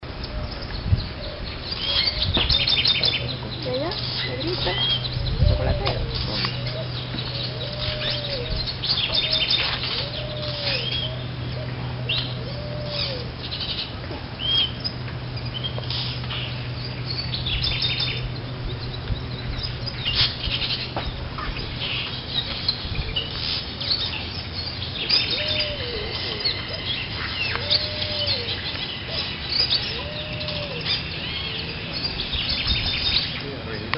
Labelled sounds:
Pale-vented Pigeon (Patagioenas cayennensis)
- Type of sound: song
- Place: Monumento Natural Cerro Maria Lionza, Yaracuy, Venezuela
- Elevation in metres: 300
- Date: 2019-02-11 07:38
- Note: Bosque ribereño, epoca seca